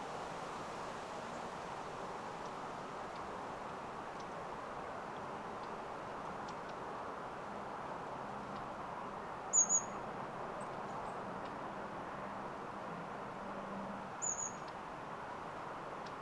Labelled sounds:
Long-tailed Tit (Aegithalos caudatus)